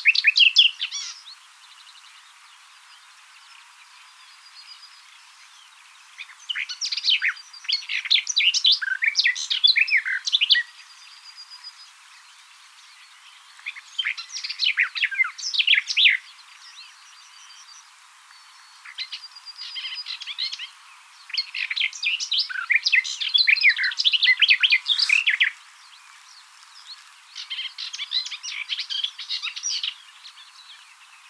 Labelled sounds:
Barred Warbler (Curruca nisoria)
- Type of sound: song